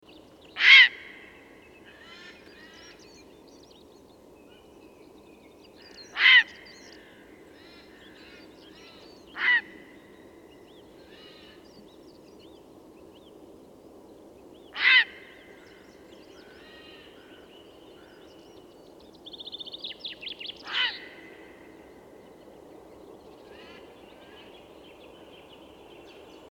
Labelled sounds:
Grey Heron (Ardea cinerea)
- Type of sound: call
- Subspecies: cinerea
- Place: Forêt Domaniale des Trois Pignons (near Arbonne-la-Forêt), Seine-et-Marne, Île-de-France, France
- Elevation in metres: 70
- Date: 2016-03-22 10:30
- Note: Two individual in flight, probably during migration. Just one is calling